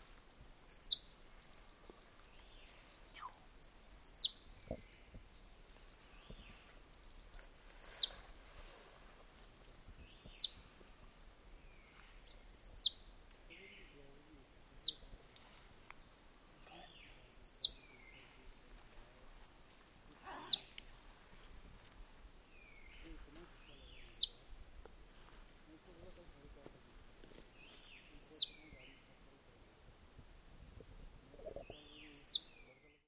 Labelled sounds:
Chestnut-headed Tesia (Cettia castaneocoronata)
- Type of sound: song